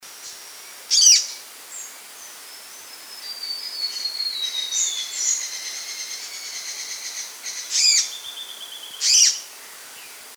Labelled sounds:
Rufous-tailed Antbird (Drymophila genei)
- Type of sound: call
- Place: Itatiaia National Park. Agulhas Negras road, Brazil
- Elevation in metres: 2100
- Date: 1997-06-18 07:00